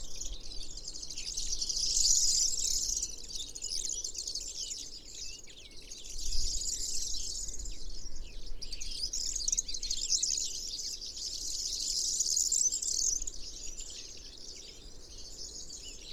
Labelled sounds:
Corn Bunting (Emberiza calandra)